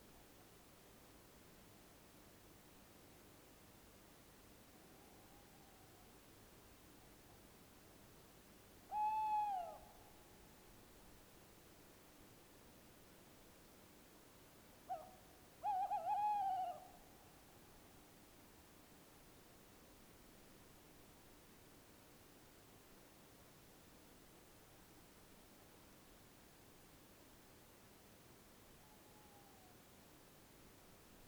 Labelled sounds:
Tawny Owl (Strix aluco)
- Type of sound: call